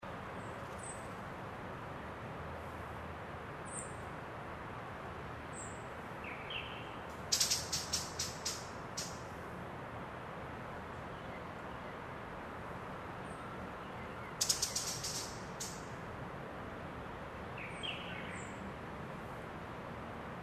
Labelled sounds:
Pale Thrush (Turdus pallidus)
- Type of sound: alarm call, call
- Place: Da’an District (near Taipei), Taipei City, Taiwan
- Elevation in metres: 20
- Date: 2014-01-28 08:25